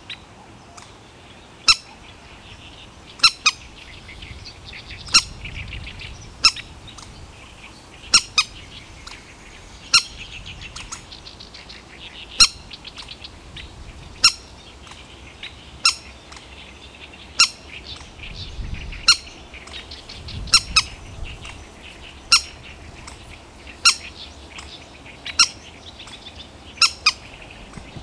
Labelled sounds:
Common Moorhen (Gallinula chloropus)